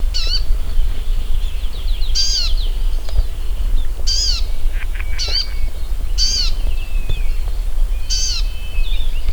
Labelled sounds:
Souimanga Sunbird (Cinnyris sovimanga)
- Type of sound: call
- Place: Bemanevika, Bealanana District, Mahajanga Province, Madagascar
- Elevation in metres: 1600
- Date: 2020-12-04 08:20